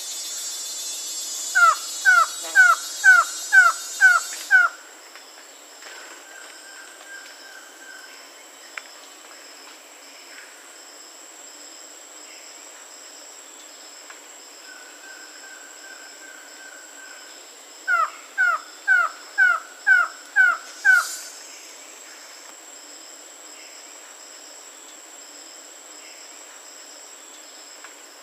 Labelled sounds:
White-shouldered Antshrike (Thamnophilus aethiops)
- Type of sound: song